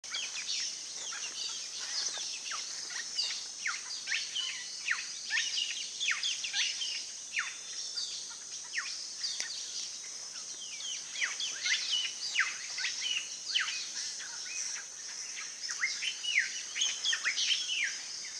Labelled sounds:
Rufous-backed Wren (Campylorhynchus capistratus)
- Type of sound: song
- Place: Col. Santa Monica, San Pedro Sula, Cortés, Honduras
- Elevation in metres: 80
- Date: 2014-08-17 06:00